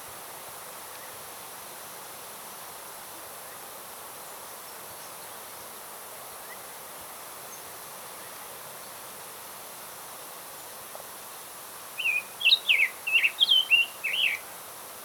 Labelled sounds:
Summer Tanager (Piranga rubra)
- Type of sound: song